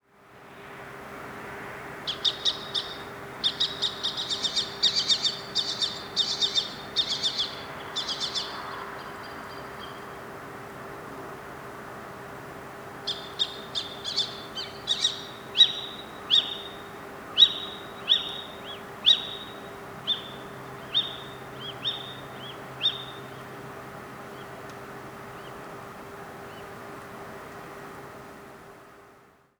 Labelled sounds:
Little Owl (Athene noctua)
- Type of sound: call
- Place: Luz de Tavira (near Luz (Luz de Tavira)), Tavira, Faro, Portugal
- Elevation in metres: 40
- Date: 2023-08-14 04:45